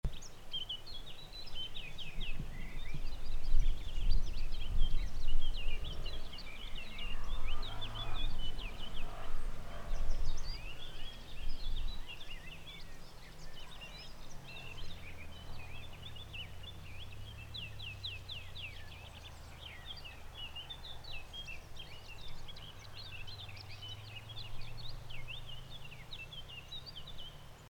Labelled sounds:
Eurasian Blackcap (Sylvia atricapilla)
- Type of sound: song
- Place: Tailly, Côte-d'Or, Bourgogne Franche-Comté, France
- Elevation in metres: 200
- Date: 2017-06-18 07:30
- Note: In dense vegetation, including some mature trees, beside a pond with open countryside next to it. Is this maybe a Whitethroat. I checked song thrush, nightingale, blackbird. It seems to be closest to Whitethroats to me?